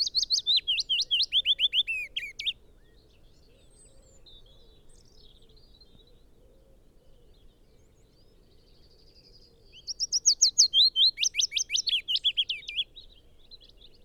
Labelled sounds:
Willow Warbler (Phylloscopus trochilus)
- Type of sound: song